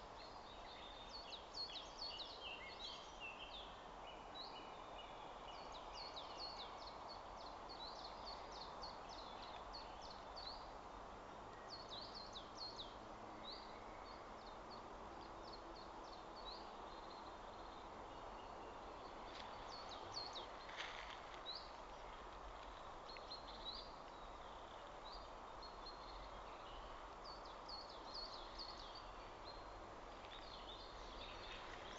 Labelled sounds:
Common Chiffchaff (Phylloscopus collybita)
- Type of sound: call